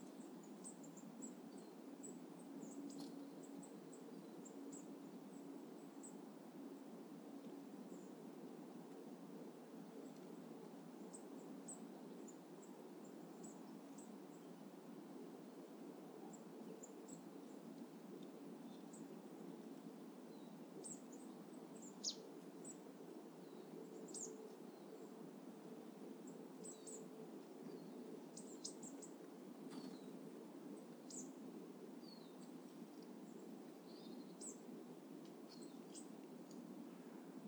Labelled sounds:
Marsh Tit (Poecile palustris)
- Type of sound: call